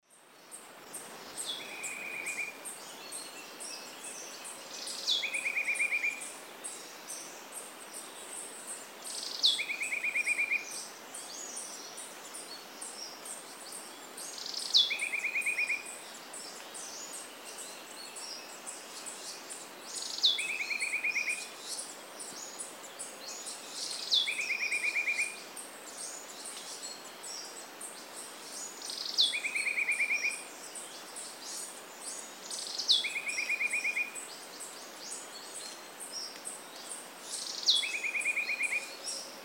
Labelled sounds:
White-breasted Wood Wren (Henicorhina leucosticta)
- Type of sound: song
- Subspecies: hauxwelli
- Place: Parque Nacional Podocarpus, Bombuscaro, Zamora Chinchipe, Ecuador
- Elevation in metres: 1000
- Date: 2014-12-01 07:00